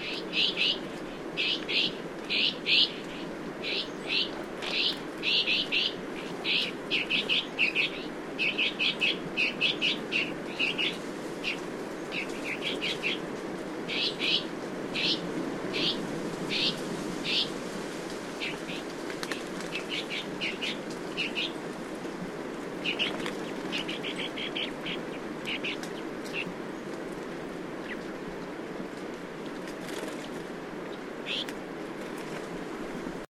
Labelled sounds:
Russet-crowned Warbler (Myiothlypis coronata)
- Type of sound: call